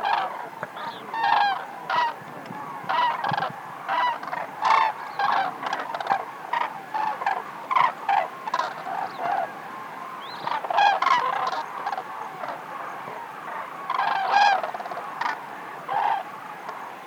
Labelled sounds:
Common Crane (Grus grus)
- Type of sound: flight call